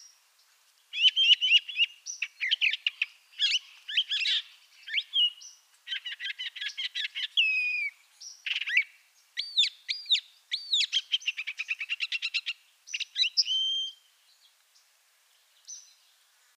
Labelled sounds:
Crissal Thrasher (Toxostoma crissale)